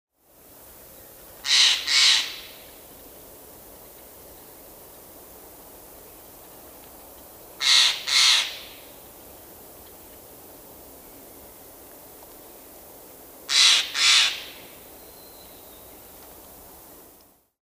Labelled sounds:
Steller's Jay (Cyanocitta stelleri)
- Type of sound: call
- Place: Mount Laguna, Noble Canyon trail, San Diego County, California, United States
- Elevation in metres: 1700
- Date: 2017-02-08 09:11